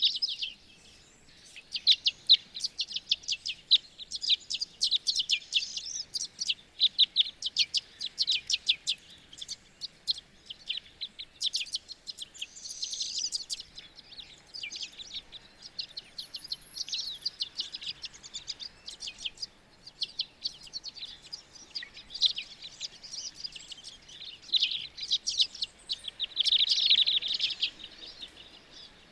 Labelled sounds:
Red Crossbill (Loxia curvirostra)
- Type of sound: call